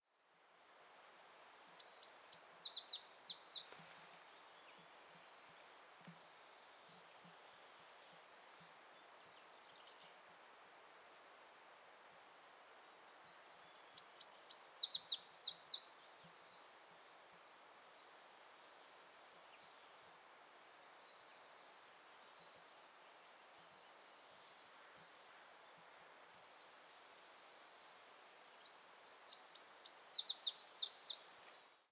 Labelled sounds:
Greenish Warbler (Phylloscopus trochiloides)
- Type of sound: song
- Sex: male
- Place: Hel, Powiat pucki, Pomorskie, Poland
- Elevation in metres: 20
- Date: 2019-05-21 16:30